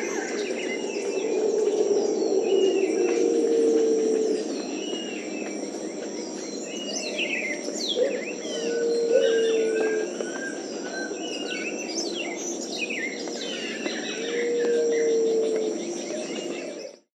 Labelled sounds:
Grey-chested Dove (Leptotila cassinii)
- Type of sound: song